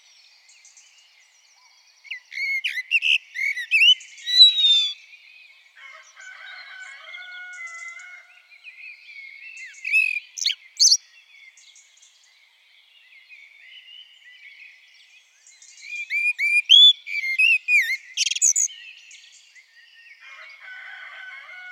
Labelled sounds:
Common Blackbird (Turdus merula)
- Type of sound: song